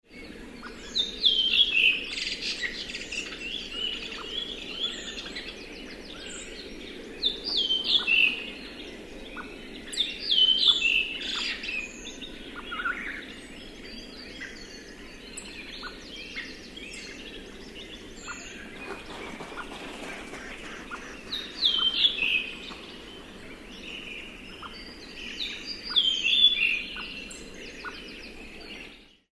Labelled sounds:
Redwing (Turdus iliacus)
- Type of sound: song
- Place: Gmina Leszno (near Leszno), Powiat warszawski zachodni, mazowieckie, Poland
- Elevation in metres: 90
- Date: 2020-03-20 7:30